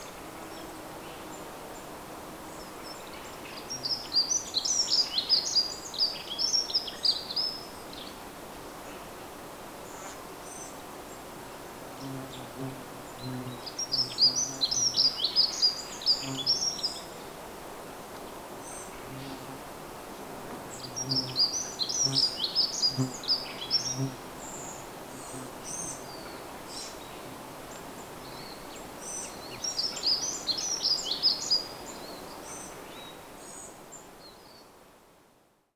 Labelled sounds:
Dunnock (Prunella modularis)
- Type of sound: song